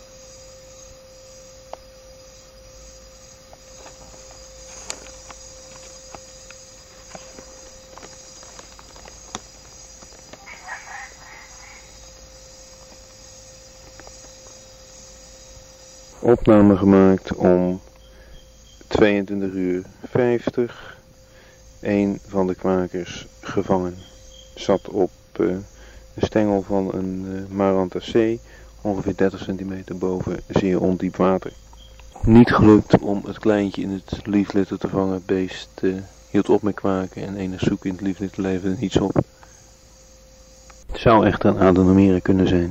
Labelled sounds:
Boana raniceps